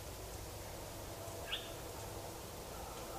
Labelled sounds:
Spotted Crake (Porzana porzana)
- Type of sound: nocturnal flight call
- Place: Pléhédel, Côtes-d'Armor, Bretagne, France
- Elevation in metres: 90
- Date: 2021-03-23 05:00
- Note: Bingo !